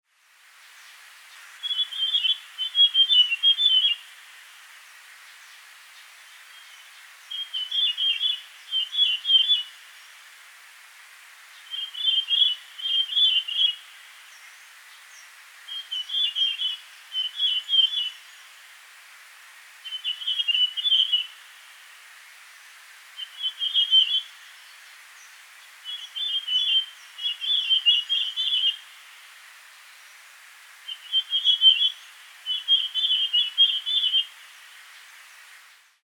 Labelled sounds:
Archer's Ground Robin (Cossypha archeri)
- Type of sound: song
- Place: Mgahinga National Park, Kisoro, Uganda
- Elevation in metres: 2400
- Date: 2015-02-24 07:00